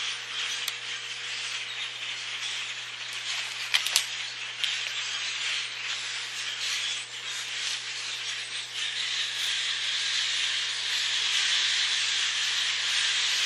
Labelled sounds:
Common Grackle (Quiscalus quiscula)